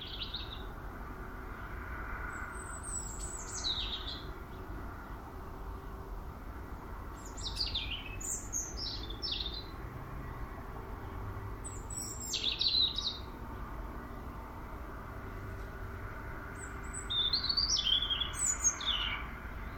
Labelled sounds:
European Robin (Erithacus rubecula)